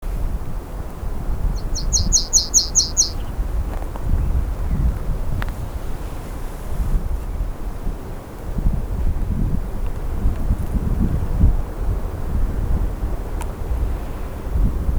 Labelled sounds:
White-capped Bunting (Emberiza stewarti)
- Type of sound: song
- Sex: male
- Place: Zhabagly, Tulkibas, South Kazakhstan, Kazakhstan
- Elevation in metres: 1900
- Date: 2014-05-14 06:00